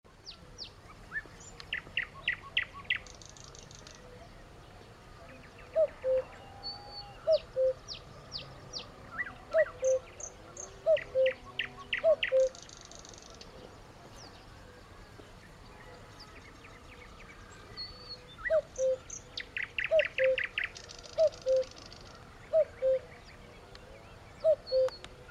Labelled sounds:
Common Cuckoo (Cuculus canorus)
- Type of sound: song
- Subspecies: canorus
- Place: Toky, Pidvolochys'kyi district, Ternopil's'ka oblast, Ukraine
- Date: 2014-05-27
- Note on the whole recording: same male singing